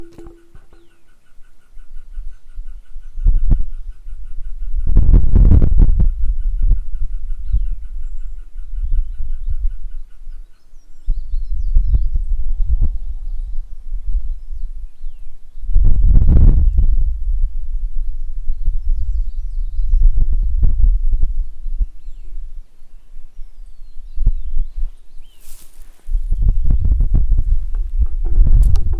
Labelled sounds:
Blackish Tapaculo (Scytalopus latrans)
- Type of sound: call
- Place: Santa Rosa de Osos, Antioquia, Colombia
- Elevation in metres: 2700
- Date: 2016-04-14 08:00